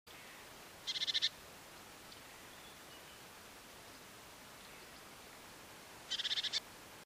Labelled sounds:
Eurasian Blue Tit (Cyanistes caeruleus)
- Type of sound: call
- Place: ruta del agua, guillena, sevilla, andalucía, Spain
- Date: 2015-10-04
- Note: El paraje es un bosque mediterráneo con pinos, quercíneas y matorral variado con suelo montañoso y agreste. Cerca hay un río y un pantano y un túnel de una vía de tren avandonada